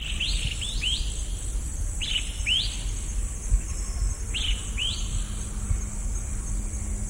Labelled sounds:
Golden Cuckooshrike (Campochaera sloetii)
- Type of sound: call
- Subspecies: flaviceps
- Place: Kuala Kencana, Freeport, Papua, Indonesia
- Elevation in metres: 170
- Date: 1997-02-17 07:08